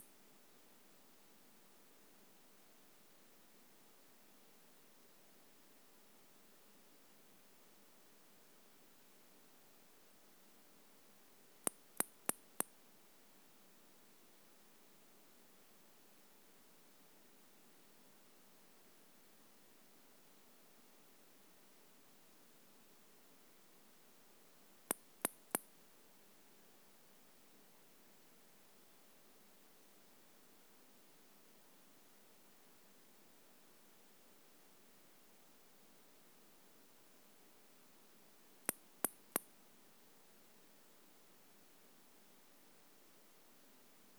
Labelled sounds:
Zulpha perlaria
- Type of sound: calling song